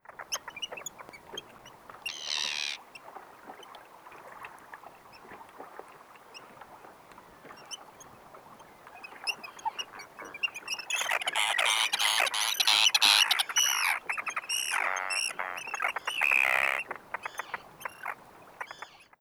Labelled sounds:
Arctic Tern (Sterna paradisaea)
- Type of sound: call
- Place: Rumpo, Vormsi Parish, Lääne maakond, Estonia
- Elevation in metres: 0
- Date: 2021-05-23 09:00